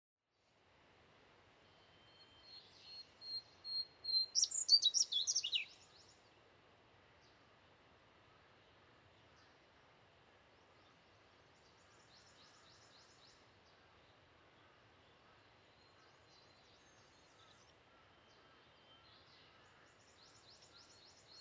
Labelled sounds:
Indian Blue Robin (Larvivora brunnea)
- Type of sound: song
- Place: Overa, Jammu and Kashmir, India
- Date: 2019-06-25 9:18